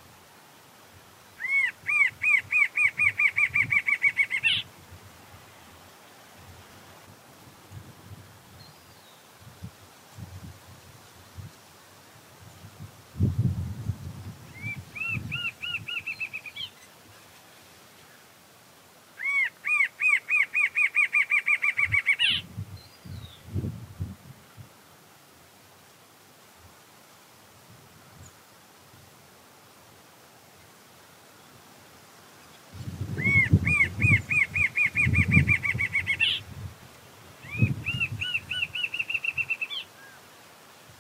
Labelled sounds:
Rufous-winged Antshrike (Thamnophilus torquatus)
- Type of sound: song